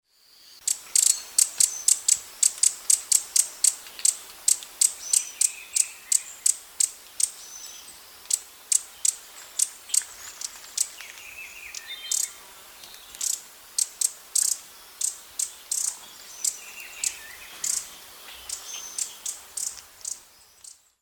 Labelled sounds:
Speckled Hummingbird (Adelomyia melanogenys)
- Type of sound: call
- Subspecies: melanogenys
- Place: Napo: 'Cabañas San Isidro', 1-2 km SW Cosanga, Ecuador
- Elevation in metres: 1850